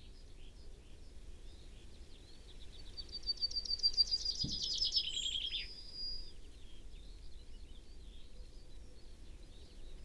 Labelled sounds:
Yellowhammer (Emberiza citrinella)
- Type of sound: song